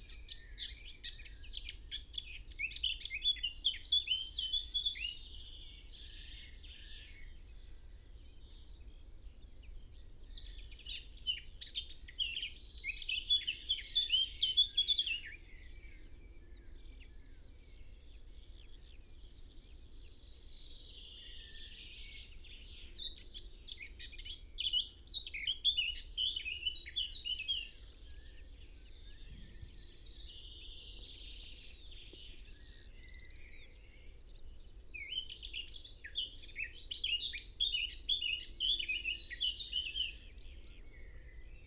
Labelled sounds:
Eurasian Blackcap (Sylvia atricapilla)
- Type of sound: song